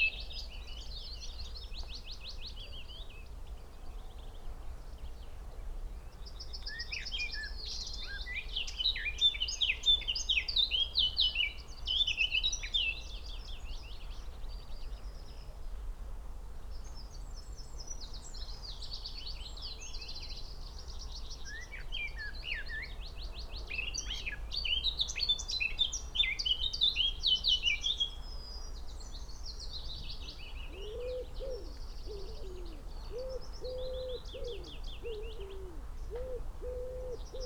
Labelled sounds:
Eurasian Blackcap (Sylvia atricapilla)
- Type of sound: song